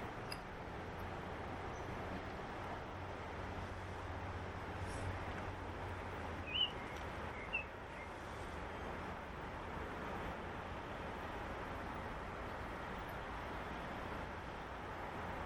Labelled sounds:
Lesser Whitethroat (Curruca curruca)
- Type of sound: song